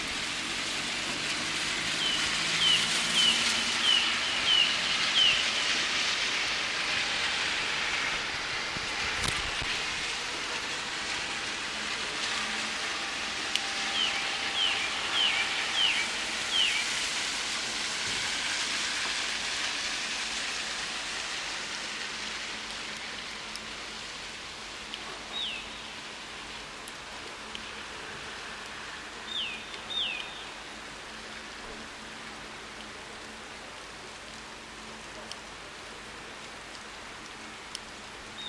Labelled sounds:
White-collared Blackbird (Turdus albocinctus)
- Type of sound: song
- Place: Lulang, Xizang, China
- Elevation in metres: 2900
- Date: 2014-07-16 19:30